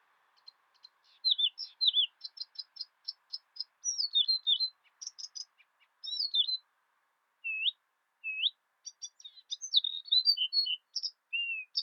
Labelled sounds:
Blyth's Reed Warbler (Acrocephalus dumetorum)
- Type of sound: song